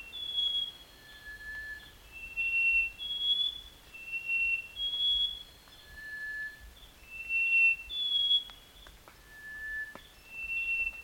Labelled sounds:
Chestnut-breasted Wren (Cyphorhinus thoracicus)
- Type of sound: song